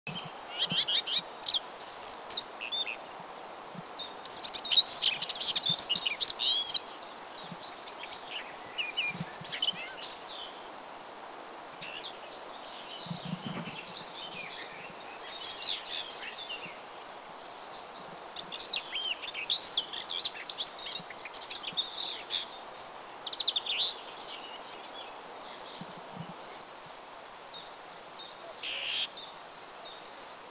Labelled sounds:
Common Whitethroat (Sylvia communis)
- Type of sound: song
- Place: Viersel, Antwerp, Flanders, Belgium
- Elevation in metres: 10
- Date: 2010-05-15 08:00